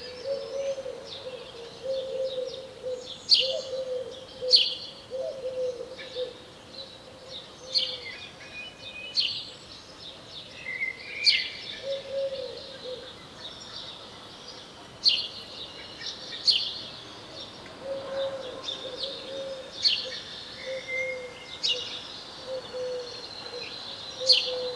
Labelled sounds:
House Sparrow (Passer domesticus)
- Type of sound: call